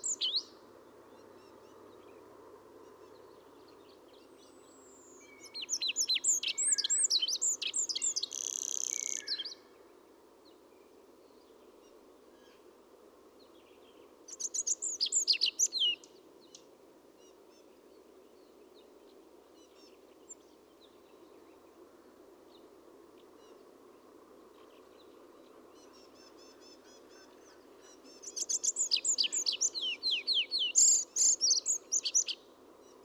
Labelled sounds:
Olive-backed Pipit (Anthus hodgsoni)
- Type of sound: song